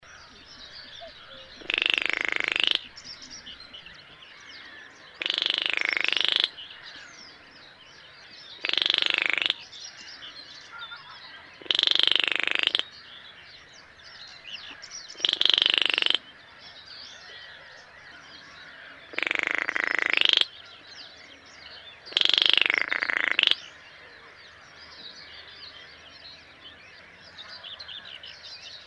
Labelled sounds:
Baillon's Crake (Zapornia pusilla)
- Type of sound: song
- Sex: male
- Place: Lille vildmose, Denmark
- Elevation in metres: 0
- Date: 2015-06-13 03:30